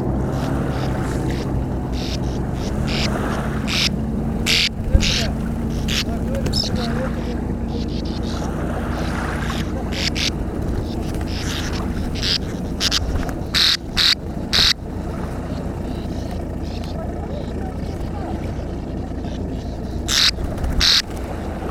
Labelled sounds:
Sand Martin (Riparia riparia)